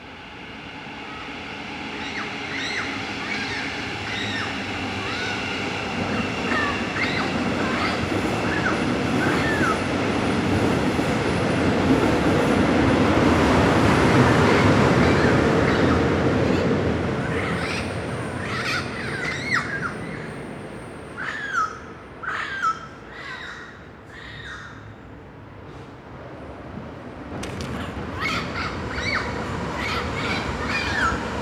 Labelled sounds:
Yellow-headed Amazon (Amazona oratrix)
- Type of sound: call